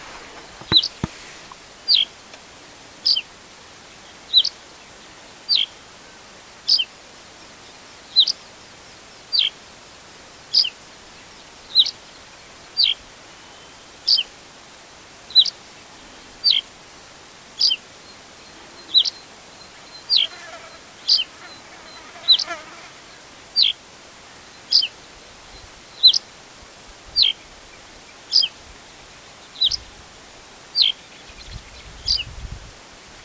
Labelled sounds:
Nicholson's Pipit (Anthus nicholsoni)
- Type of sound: song
- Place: Camdeboo National Park (near Graaff-Reinet), Western District, Eastern Cape, South Africa
- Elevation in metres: 950
- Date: 2018-11-26 11:00